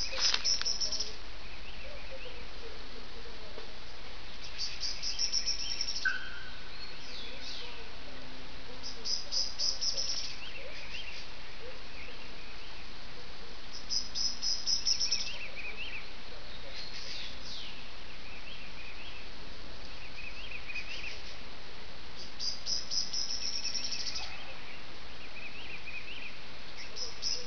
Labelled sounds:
Pallid Spinetail (Cranioleuca pallida)
- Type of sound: song